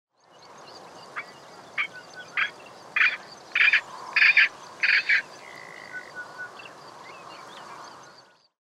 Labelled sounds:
Southern Black Korhaan (Afrotis afra)
- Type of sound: call
- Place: West Coast NP, Langebaan, Western Cape, South Africa
- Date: 2017-09-24 17:00